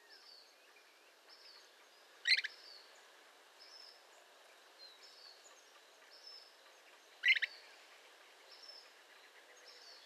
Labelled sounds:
Brown-crested Flycatcher (Myiarchus tyrannulus)